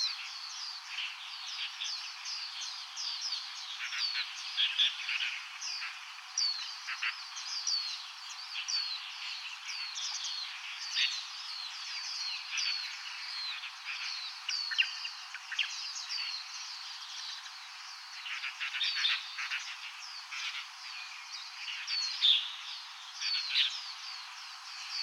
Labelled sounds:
Light-vented Bulbul (Pycnonotus sinensis)